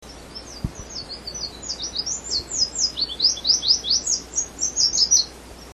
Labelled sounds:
Golden-fronted Whitestart (Myioborus ornatus)
- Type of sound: Song
- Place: Near Jardin, Antioquia, Colombia
- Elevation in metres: 2200
- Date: 2006-08-12 9:04